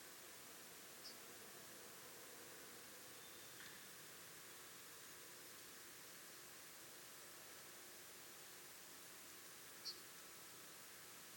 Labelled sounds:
Yellowhammer (Emberiza citrinella)
- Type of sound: flight call, nocturnal flight call
- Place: Chesterton, Cambridge, United Kingdom
- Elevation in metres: 10
- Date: 2020-05-26 03:06